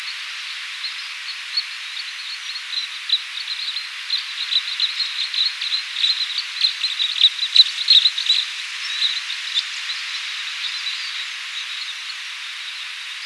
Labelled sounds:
Red Crossbill (Loxia curvirostra)
- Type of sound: call
- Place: Baikal Ringing Station, Tankhoy, Irkutsk, Russian Federation
- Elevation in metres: 440
- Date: 2018-05-18 06:28